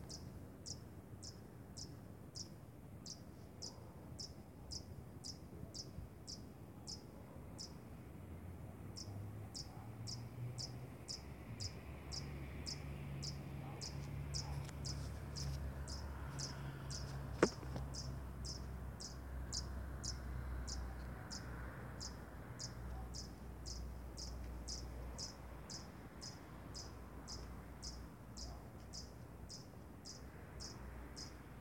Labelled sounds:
Sparkling Violetear (Colibri coruscans)
- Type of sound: song